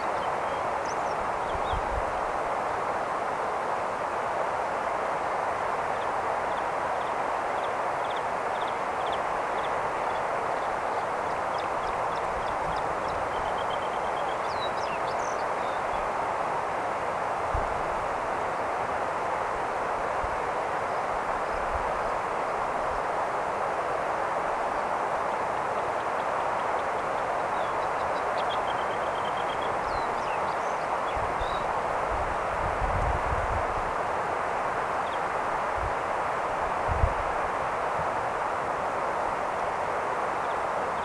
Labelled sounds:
Bluethroat (Luscinia svecica)
- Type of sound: song